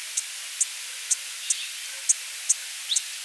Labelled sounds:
Dusky Hummingbird (Phaeoptila sordida)
- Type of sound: call
- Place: Tres de Mayo, Emiliano Zapata, Morelos, Mexico
- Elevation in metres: 1500
- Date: 2020-09-20 07:30